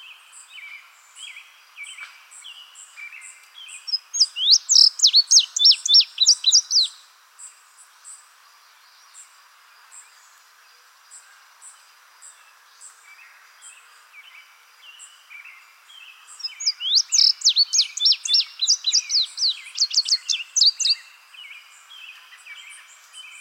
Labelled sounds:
Indigo Bunting (Passerina cyanea)
- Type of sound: song